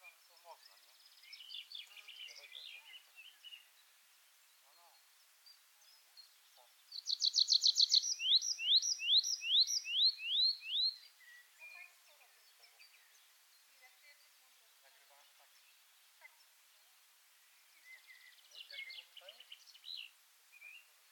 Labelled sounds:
Tree Pipit (Anthus trivialis)
- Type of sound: song